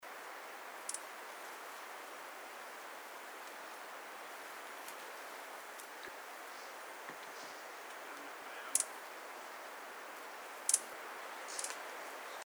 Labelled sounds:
Rufous-capped Thornbill (Chalcostigma ruficeps)
- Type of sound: call
- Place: Huancabamba, Piura, Peru
- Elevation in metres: 2500
- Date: 2014-06-12 12:00
- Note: Natural foraging vocalizations from a male in short stature disturbed temperate scrub along road. Possibly responding to pygmy-owl playback